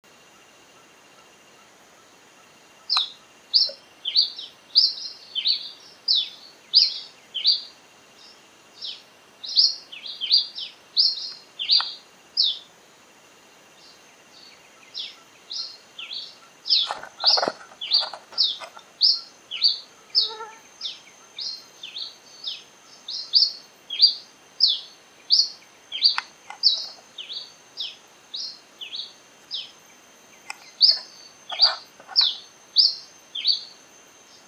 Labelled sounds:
Grey Pileated Finch (Coryphospingus pileatus)
- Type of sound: song
- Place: Santa Rita do Novo Destino, Goiás, Chácara Jayrson, Brazil
- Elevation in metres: 500
- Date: 2017-12-29 05:27